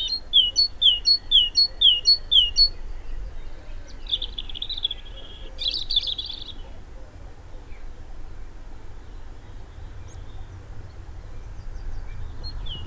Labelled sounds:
Great Tit (Parus major)
- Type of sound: song